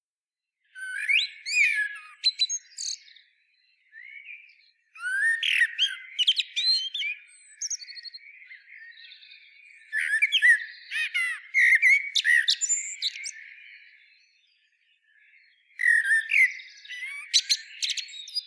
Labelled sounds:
Common Blackbird (Turdus merula)
- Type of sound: song
- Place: Essen-Werden, Ruhrgebiet, Nordrhein-Westfalen, Germany
- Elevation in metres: 100
- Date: 2017-05-01 05:19